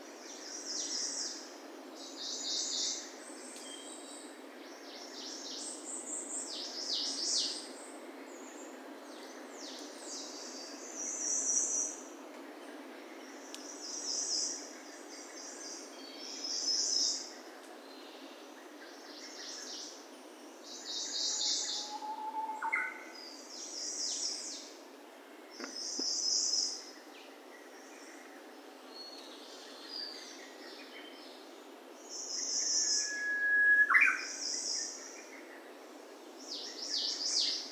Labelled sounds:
Japanese Bush Warbler (Horornis diphone)
- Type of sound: song